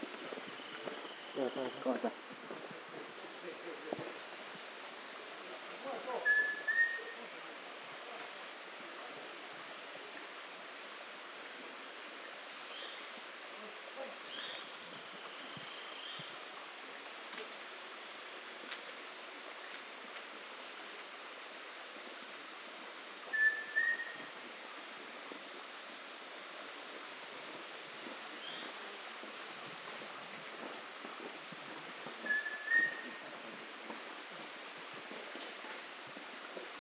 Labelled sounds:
Rufous-breasted Antthrush (Formicarius rufipectus)
- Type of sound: song